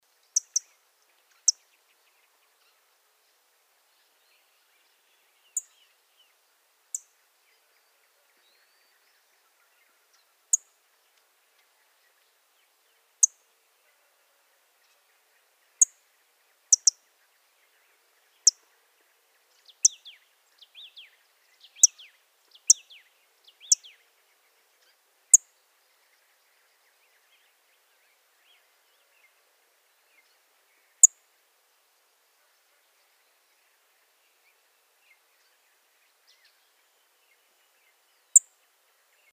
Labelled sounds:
Tumbes Sparrow (Rhynchospiza stolzmanni)
- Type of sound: call
- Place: Quebrada Frejolillo, Lambayeque, Peru
- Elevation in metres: 600
- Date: 2010-01-10 11:00